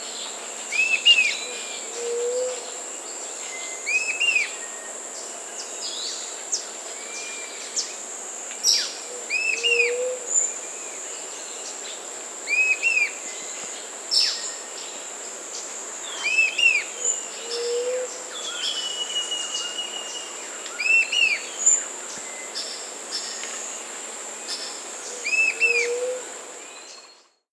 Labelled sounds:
Yellow-crowned Tyrannulet (Tyrannulus elatus)
- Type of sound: song
- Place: Gamboa, Colon province, Panama
- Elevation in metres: 30
- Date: 2019-01-30 09:30